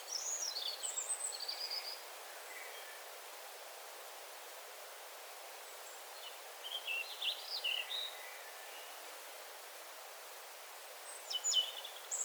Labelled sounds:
European Robin (Erithacus rubecula)
- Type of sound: song